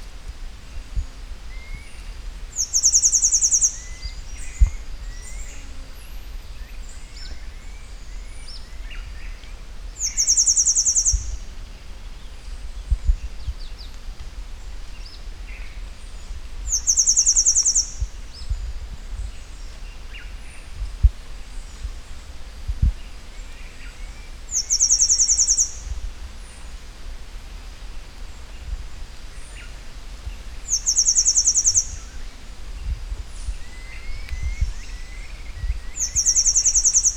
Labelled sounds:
Temminck's Seedeater (Sporophila falcirostris)
- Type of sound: song